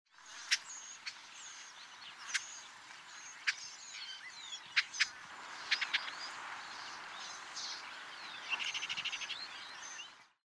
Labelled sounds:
White-tailed Swallow (Hirundo megaensis)
- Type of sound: call
- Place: South of Yabello, Ethiopia
- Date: 2015-12-15 12:00